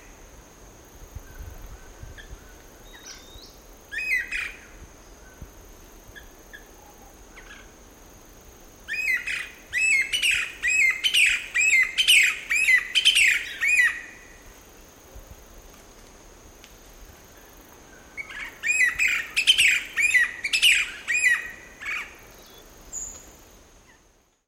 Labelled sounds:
Black Nunbird (Monasa atra)
- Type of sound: song